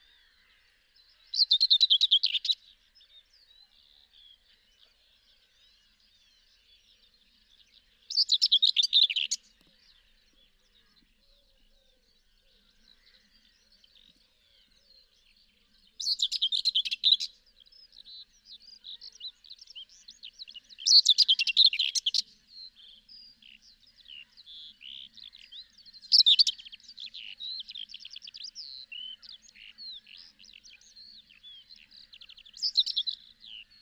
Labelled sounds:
Common Whitethroat (Curruca communis)
- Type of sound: song
- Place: Saint-Michel-en-Brenne, Indre, Centre-Val de Loire, France
- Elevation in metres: 90
- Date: 2017-06-18 06:34